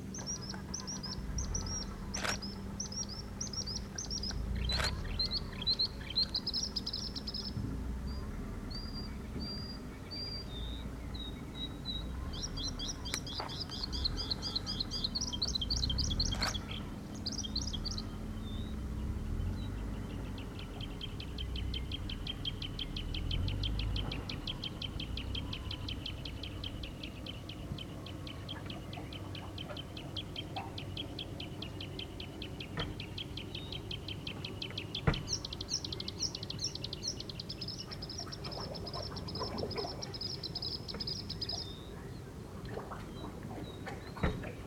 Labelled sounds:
Bluethroat (Luscinia svecica)
- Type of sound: song